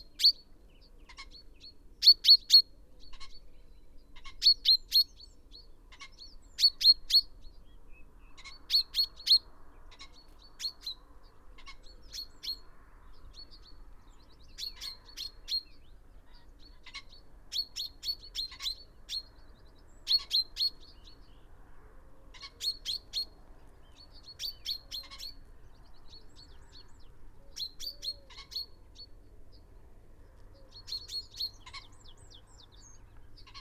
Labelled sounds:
Common Chaffinch (Fringilla coelebs)
- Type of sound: call